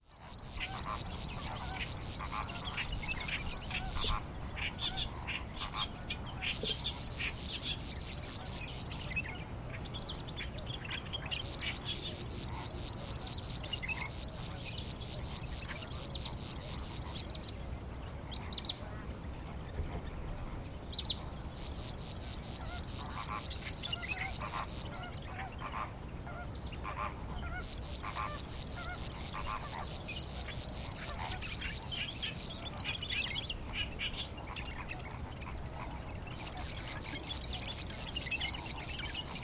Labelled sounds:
Delicate Prinia (Prinia lepida)
- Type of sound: song
- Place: Al Wathba Wetland Reserve, United Arab Emirates
- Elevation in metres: 20
- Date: 2017-03-10 09:00
- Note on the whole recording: Territorial bird on reedbed edge singing in response to playback